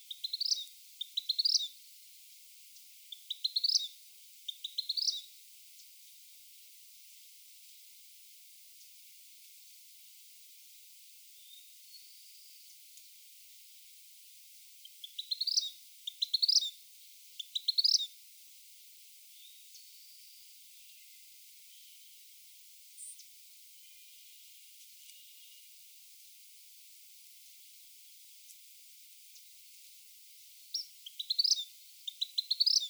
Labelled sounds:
Vermilion Flycatcher (Pyrocephalus obscurus)